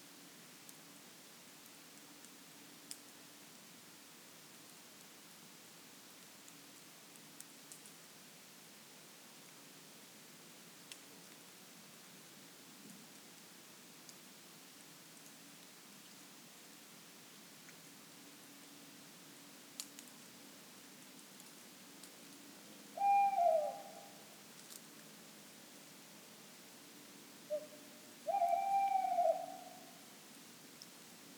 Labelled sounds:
Tawny Owl (Strix aluco)
- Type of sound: song